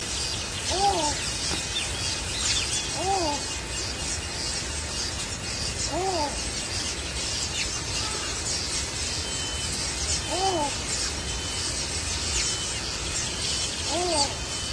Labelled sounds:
Least Bittern (Ixobrychus exilis)
- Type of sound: call
- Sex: female, male
- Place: Agronomia UFGO - Rio Meia Ponte/Córrego Samambaia., Brazil
- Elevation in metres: 800
- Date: 2016-10-17 06:30
- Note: Ave vocalizando dentro do ninho - macho respondendo a uma distancia pequena - Alagados com ocorrencia de plantas aquáticas tipo cruz-de-malta - Área inundável do rio Meia Ponte, Córrego Samambaia ( Represa da Agronomia UFGO e Condomínio Samambaia